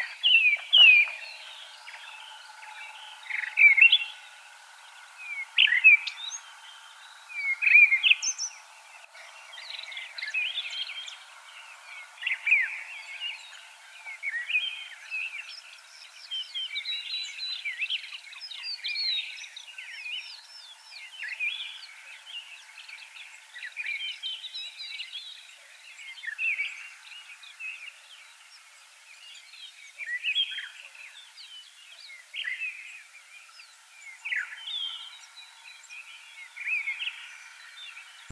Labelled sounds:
Cape Robin-Chat (Cossypha caffra)
- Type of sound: call